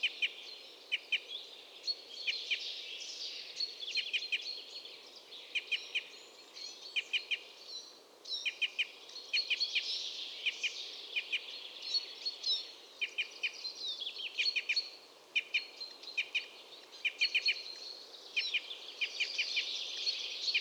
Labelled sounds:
Red Crossbill (Loxia curvirostra)